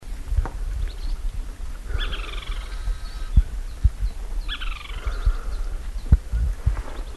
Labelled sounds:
Tschudi's Tapaculo (Scytalopus acutirostris)
- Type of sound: song
- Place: Atalaya, Leimebamba, Amazonas, Peru
- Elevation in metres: 3400